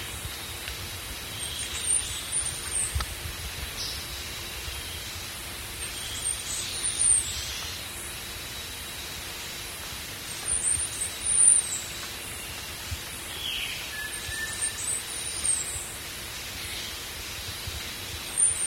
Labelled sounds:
Chestnut-capped Brushfinch (Arremon brunneinucha)
- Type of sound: song